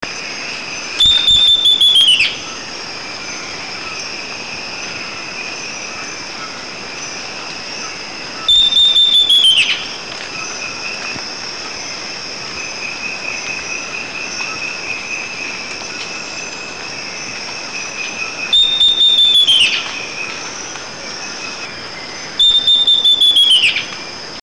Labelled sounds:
Southern Chestnut-tailed Antbird (Sciaphylax hemimelaena)
- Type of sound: song
- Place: Chullajchaqui logging camp - near Tahuamanu (Madre de Dios), Peru
- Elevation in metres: 375
- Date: 2008-07-14 07:00